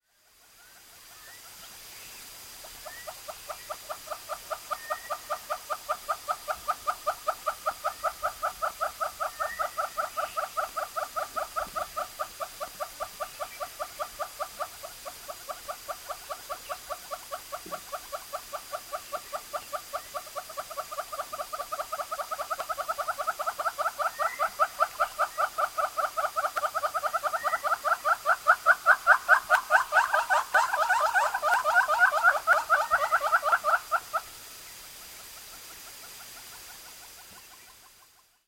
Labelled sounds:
Southern Yellow-billed Hornbill (Tockus leucomelas)
- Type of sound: song
- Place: Twyfelfountein campsite, Namibia
- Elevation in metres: 560
- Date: 2003-09-05 07:00